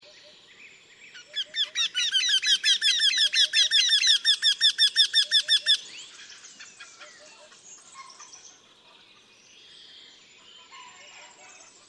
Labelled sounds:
Eurasian Wryneck (Jynx torquilla)
- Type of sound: duet, song
- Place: Òdena, Anoia, Catalunya, Spain
- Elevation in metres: 400
- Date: 2021-04-23 10:00